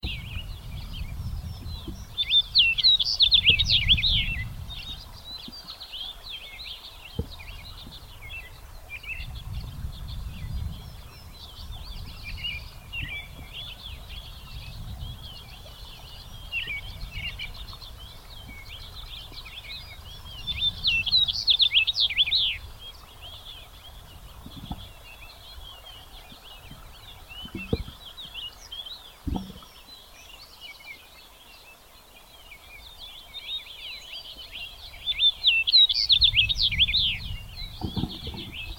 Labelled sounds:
Red Fox Sparrow (Passerella iliaca)
- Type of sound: song
- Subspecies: zaboria
- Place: Kougarok Rd at Grand Central River bridge, Nome, Alaska, United States
- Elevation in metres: 140
- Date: 2018-05-27 09:30